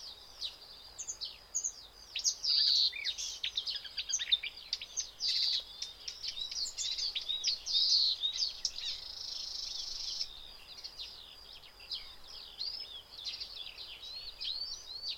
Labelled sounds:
Marsh Warbler (Acrocephalus palustris)
- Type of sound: song